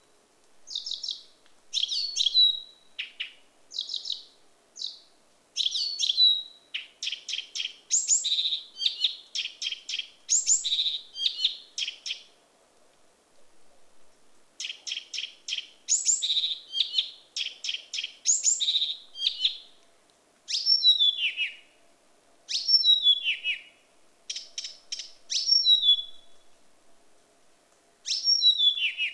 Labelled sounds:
Blyth's Reed Warbler (Acrocephalus dumetorum)